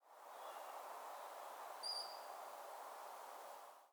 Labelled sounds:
Eurasian Coot (Fulica atra)
- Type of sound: call
- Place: Bennebroek, Bloemendaal, Noord-Holland, Netherlands
- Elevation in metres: 0
- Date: 2024-03-06 05:46